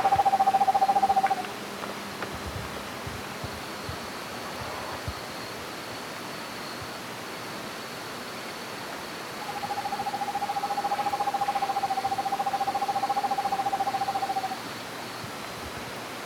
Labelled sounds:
Foothill Screech Owl (Megascops roraimae)
- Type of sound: song